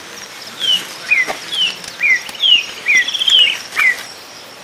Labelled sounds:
Long-billed Wren (Cantorchilus longirostris)
- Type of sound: song
- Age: adult
- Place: Centro de lazer, Monte Santo, Bahia, Brazil
- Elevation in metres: 500
- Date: 2022-01-09 6:21